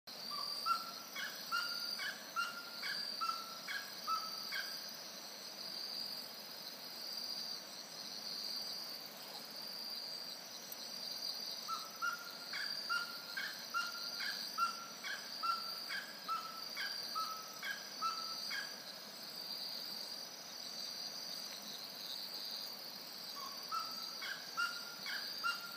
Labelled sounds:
Grey-cowled Wood Rail (Aramides cajaneus)
- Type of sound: song
- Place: Refugio Los Volcanes, Santa Cruz, Bolivia
- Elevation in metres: 1100
- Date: 2015-11-18 21:00
- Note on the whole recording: This bird sang intermittently throughout the night from several locations all three nights we were there